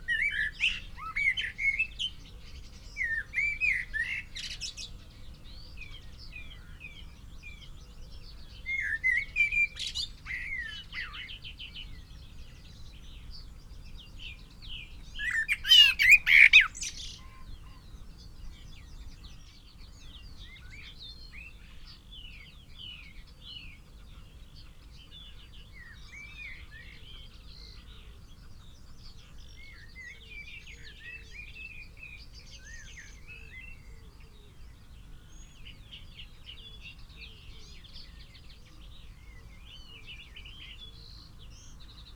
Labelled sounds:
Common Blackbird (Turdus merula)